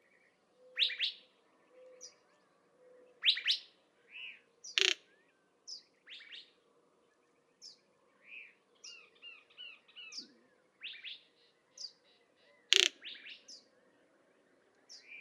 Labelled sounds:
Greater Roadrunner (Geococcyx californianus)
- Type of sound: bill rattle